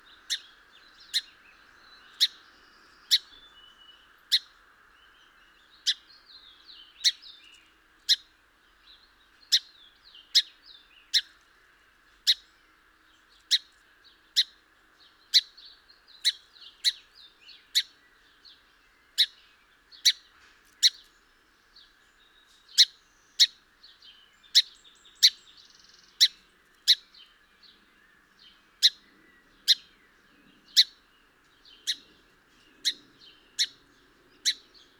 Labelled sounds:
Song Sparrow (Melospiza melodia)
- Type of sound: call
- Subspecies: mexicana
- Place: Lomas de Bezares Miguel Hidalgo Mexico city, Mexico
- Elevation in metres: 2500
- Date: 2018-05-28 20:00
- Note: wildtronics mono amplified Tascam DR05 Audacity normalized -2db, aufilter